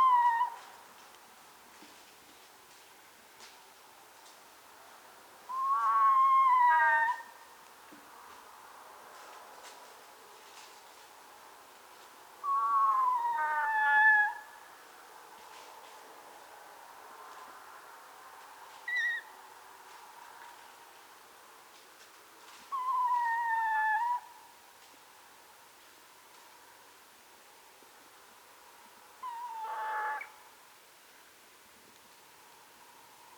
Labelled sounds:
Eastern Screech Owl (Megascops asio)
- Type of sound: call